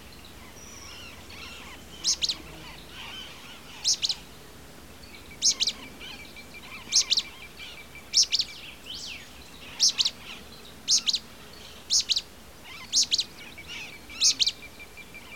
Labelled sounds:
Pale-breasted Spinetail (Synallaxis albescens)
- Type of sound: song